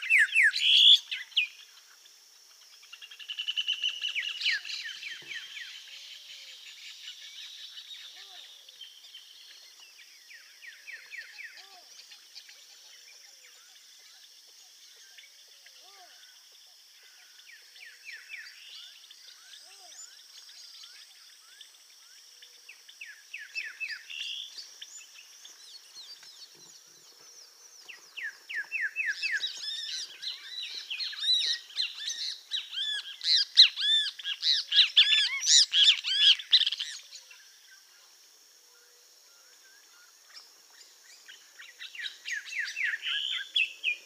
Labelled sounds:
Blue-grey Saltator (Saltator coerulescens)